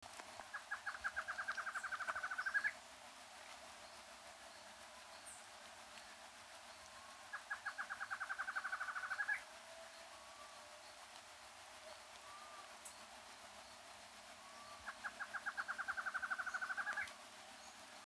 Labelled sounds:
Acre Antshrike (Thamnophilus divisorius)
- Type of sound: call
- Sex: male
- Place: Parque Nacional da Serra do Divisor, State of Acre, Brazil
- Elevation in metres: 340
- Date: 2021-10-03 17:00